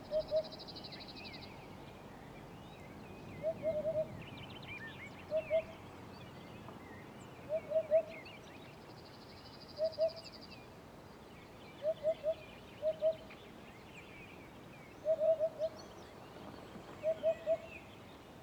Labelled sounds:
Eurasian Hoopoe (Upupa epops)
- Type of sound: song